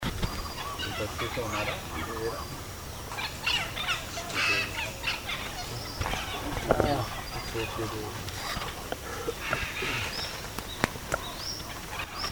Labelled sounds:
Chestnut-fronted Macaw (Ara severus)
- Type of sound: song
- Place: San Jose de Guaviare - Departamento del Guaviare, Colombia
- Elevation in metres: 50
- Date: 2012-06-28 06:25